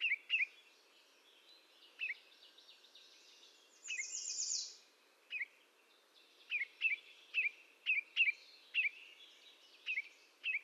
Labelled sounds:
Ruby-crowned Kinglet (Corthylio calendula)
- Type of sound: song